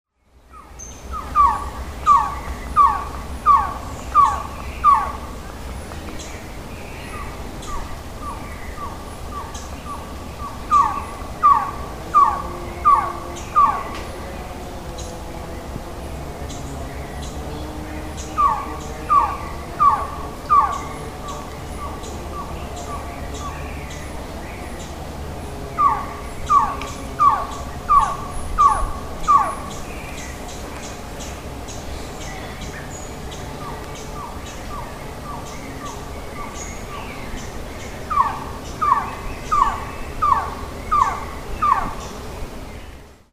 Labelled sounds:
Mountain Trogon (Trogon mexicanus)
- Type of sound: song
- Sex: male
- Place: Montitlán, Cuauhtémoc Municipality, Colima, Colima, Mexico
- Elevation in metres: 2000
- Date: 2021-04-16 20:00
- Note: fade entrada y salida, habitat de pino-encino